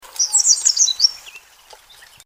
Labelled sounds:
Black-faced Grassquit (Melanospiza bicolor)
- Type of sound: song
- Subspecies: omissa
- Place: Puente Torres, Lara, Venezuela
- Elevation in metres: 460
- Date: 2009-02-18